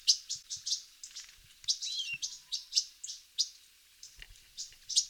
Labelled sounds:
Audubon's Warbler (Setophaga auduboni)
- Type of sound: call
- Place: Cabañas Terrasas de la Tierra, San Sebastián Río Hondo, San Mateo Río Hondo, Oaxaca, Mexico
- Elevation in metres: 2300
- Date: 2020-12-15 08:00